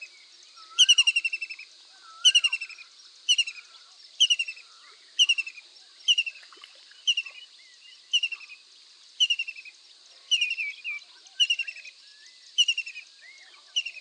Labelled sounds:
White-throated Kingfisher (Halcyon smyrnensis)
- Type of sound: call
- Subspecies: fokiensis
- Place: Nam Chung, Tai Po, New Territories, Hong Kong, China
- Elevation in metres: 20
- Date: 2011-04-16 08:30
- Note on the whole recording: Inactive fish ponds and scattered shrubland. 8dB NR, 12dB HP 800kHz